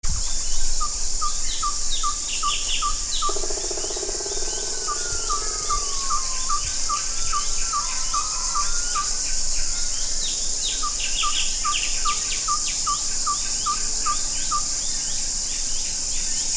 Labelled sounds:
Grey-faced Tit-Babbler (Mixornis kelleyi)
- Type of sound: song
- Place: Seima Biodiversity Conservation Area - ONP Trail, Cambodia
- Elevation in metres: 130
- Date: 2012-03-19 10:00
- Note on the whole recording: Singing in subcanopy of a tree in mostly bamboo-dominated area. Quite a variable number of notes in each call series. Macronus gularis is sympatric at this site